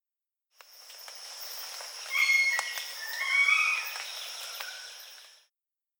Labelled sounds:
Dusky Megapode (Megapodius freycinet)
- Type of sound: call
- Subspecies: forsteni
- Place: Boano Island, Seram, Indonesia
- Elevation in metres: 50
- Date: 2019-01-11 09:00
- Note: High pass filter and amplified